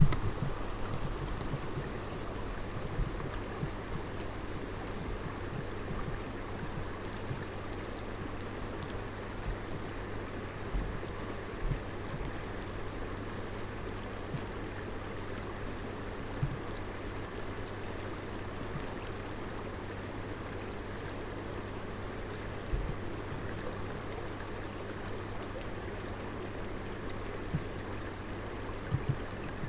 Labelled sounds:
Hazel Grouse (Tetrastes bonasia)
- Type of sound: song
- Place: Hudiksvall County, Gävleborgs län, Sweden
- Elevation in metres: 70
- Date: 2021-08-20 21:15
- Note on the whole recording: No modification of the recording. Playback for Glaucidium passerinum was used before hand